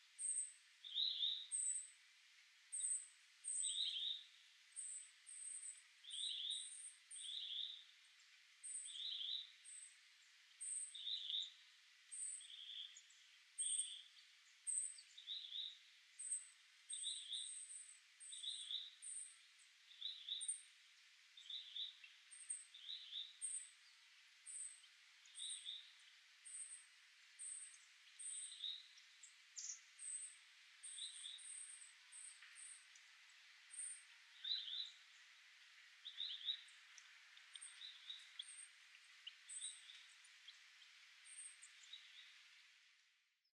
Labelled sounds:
Long-tailed Minivet (Pericrocotus ethologus)
- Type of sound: song